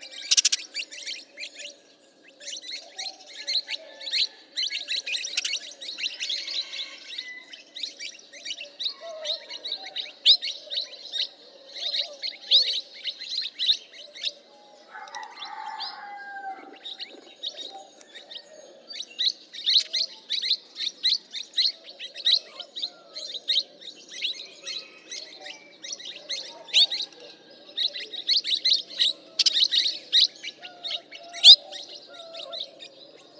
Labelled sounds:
Mexican Parrotlet (Forpus cyanopygius)
- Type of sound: call